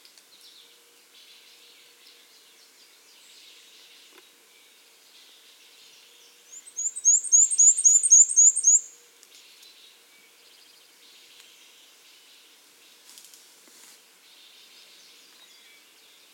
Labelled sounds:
Black-and-white Warbler (Mniotilta varia)
- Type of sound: song